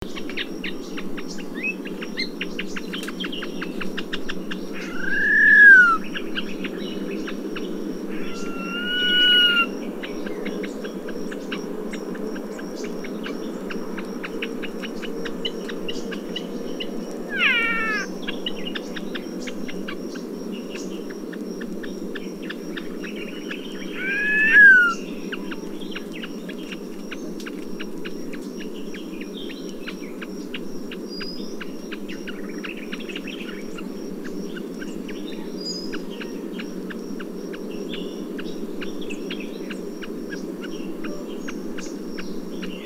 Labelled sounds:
White-bellied Drongo (Dicrurus caerulescens)
- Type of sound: call
- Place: Pilerne, Goa, India
- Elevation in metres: 50
- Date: 2013-01-10 08:30